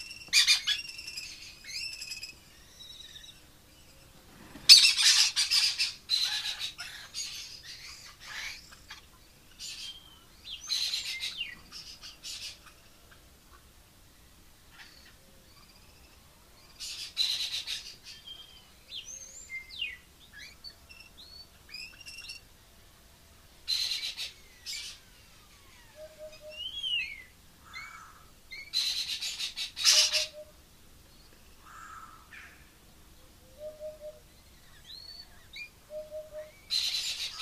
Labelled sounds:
Lesser Kestrel (Falco naumanni)